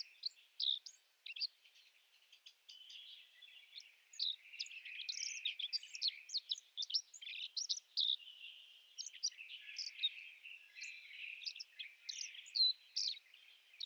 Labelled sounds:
Black-faced Bunting (Emberiza spodocephala)
- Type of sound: subsong